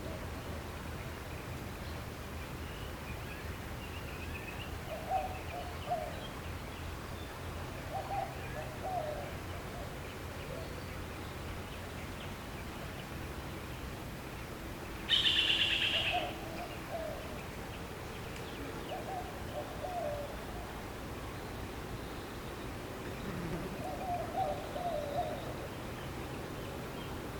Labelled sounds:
White-winged Dove (Zenaida asiatica)
- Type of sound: song